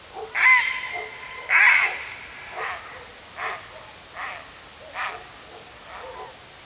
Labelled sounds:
Grey Heron (Ardea cinerea)
- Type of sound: flight call, nocturnal flight call
- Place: Kabansky District, Buryatiya Republits, Russian Federation
- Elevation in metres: 460
- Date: 2019-06-22 00:00